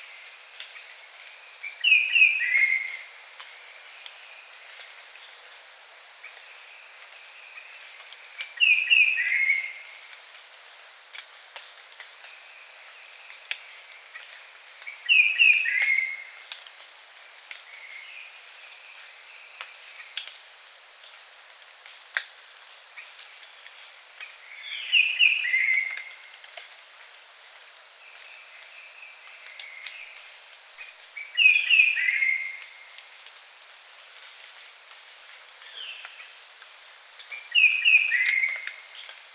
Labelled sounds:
Philippine Bulbul (Hypsipetes philippinus)
- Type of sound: song